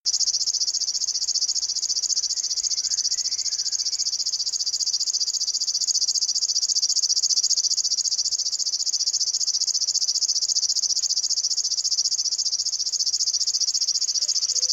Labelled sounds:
River Warbler (Locustella fluviatilis)
- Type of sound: song
- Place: Gottby, Åland, Finland
- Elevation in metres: 0
- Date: 2015-06-25 00:00